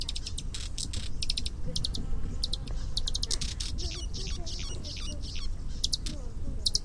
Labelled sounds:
White-eared Hummingbird (Basilinna leucotis)
- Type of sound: song
- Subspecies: leucotis
- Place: PARQUE ECOLOGICO AJUSCO MEDIO, Mexico
- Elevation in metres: 2700
- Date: 2015-08-08 09:00